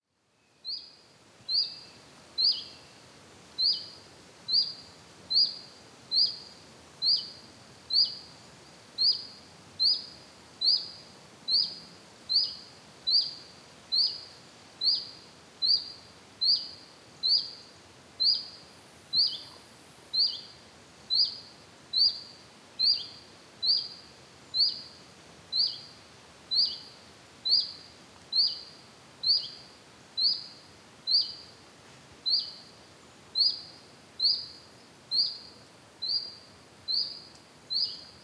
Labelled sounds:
Common Chiffchaff (Phylloscopus collybita)
- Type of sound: call
- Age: juvenile
- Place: Naturpark Stromberg-Heuchelberg, Baden-Württemberg, Germany
- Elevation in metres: 280
- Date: 2017-07-21 17:50
- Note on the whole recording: Sweeoo call. Adult sweeoo caller plus juveniles. High-pass filter 75 Hz 48 dB, 400 Hz 6 dB. Cut 3 of 3. Common Chiffchaff (Phylloscopus collybita) sweeoo calls 2017